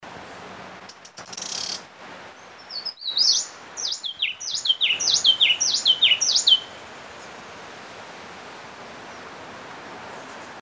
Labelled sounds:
Isthmian Wren (Cantorchilus elutus)
- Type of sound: call, song
- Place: Altos del Torreón, Altos de Cerro Azul, Panama
- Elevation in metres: 800
- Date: 2013-03-16 09:15